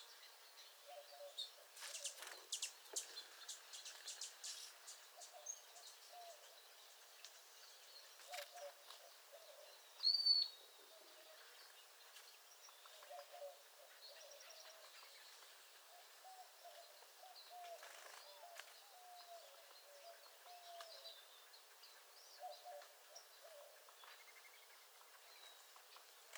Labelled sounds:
Northern Beardless Tyrannulet (Camptostoma imberbe)